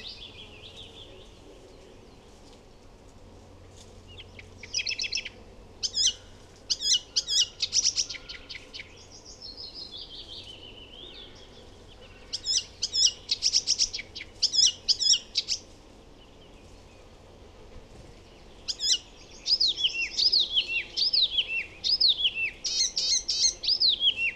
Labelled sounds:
Icterine Warbler (Hippolais icterina)
- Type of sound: song